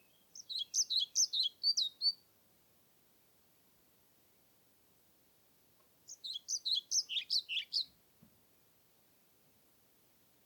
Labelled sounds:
European Pied Flycatcher (Ficedula hypoleuca)
- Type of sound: song